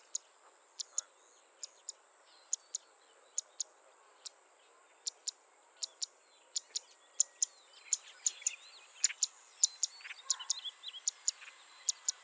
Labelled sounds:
Zitting Cisticola (Cisticola juncidis)
- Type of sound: song